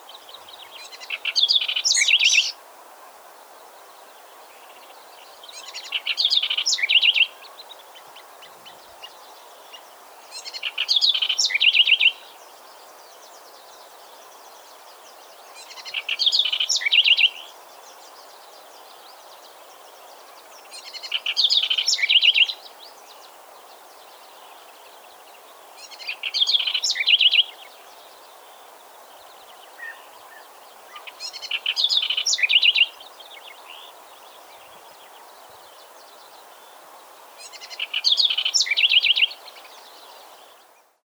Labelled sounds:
House Wren (Troglodytes aedon)
- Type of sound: song